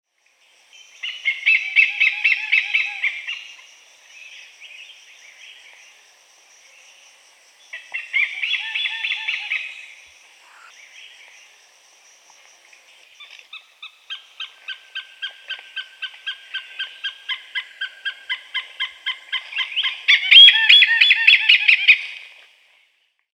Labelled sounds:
Oriental Pied Hornbill (Anthracoceros albirostris)
- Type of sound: call
- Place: Kaeng Krachan, Thailand
- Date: 2004-03-12